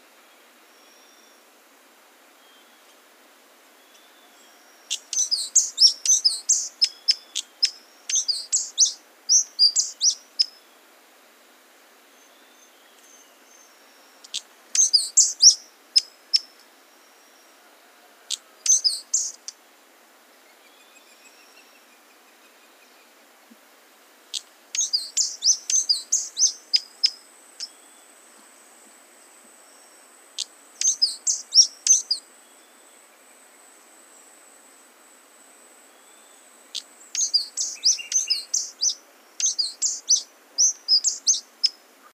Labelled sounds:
Golden-tailed Sapphire (Chrysuronia oenone)
- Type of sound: song